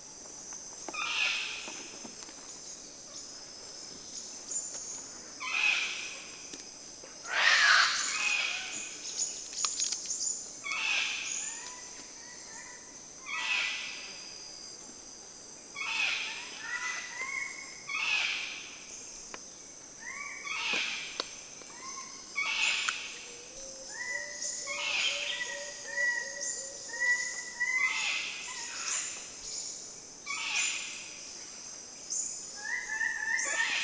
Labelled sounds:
Sulphur-crested Cockatoo (Cacatua galerita)
- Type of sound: call